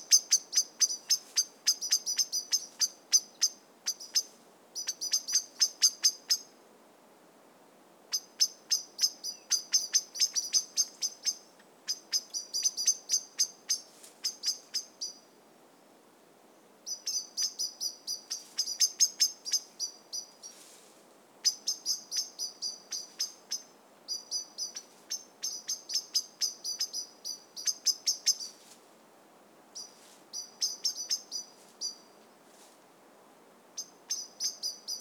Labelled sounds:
Common Blackbird (Turdus merula)